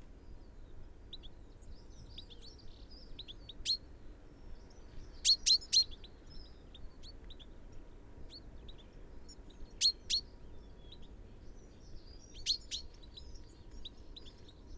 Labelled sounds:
Common Chaffinch (Fringilla coelebs)
- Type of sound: call